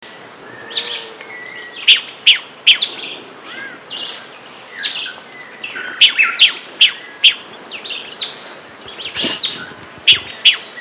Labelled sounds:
Fuscous Flycatcher (Cnemotriccus fuscatus)
- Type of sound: call
- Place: Brazil Reserva Volta Velha, Itapoá, SC, Brazil
- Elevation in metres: 10
- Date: 2008-12-26 08:43